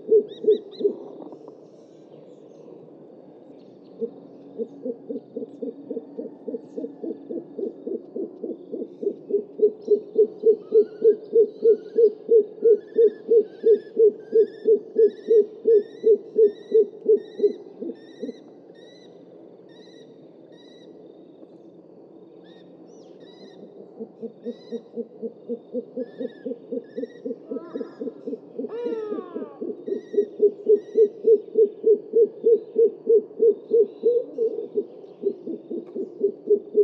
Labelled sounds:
Speckled Pigeon (Columba guinea)
- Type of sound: song